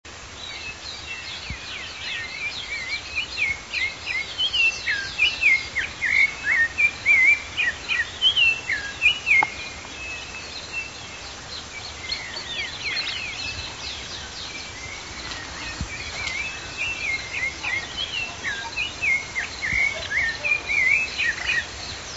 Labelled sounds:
Rufous-bellied Thrush (Turdus rufiventris)
- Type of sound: song
- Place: Caraca Monastery, Minas Gerais, Brazil
- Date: 1997-09-23